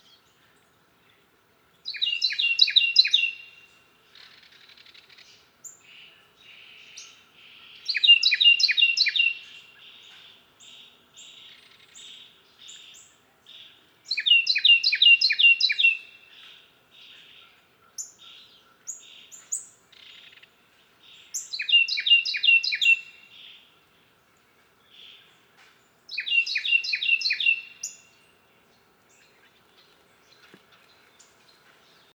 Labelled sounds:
Carolina Wren (Thryothorus ludovicianus)
- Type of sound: song